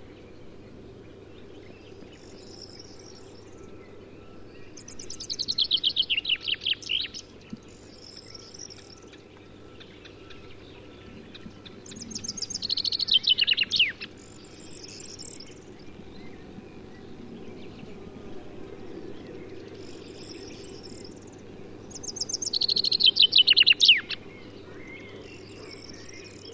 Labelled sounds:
Common Chaffinch (Fringilla coelebs)
- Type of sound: song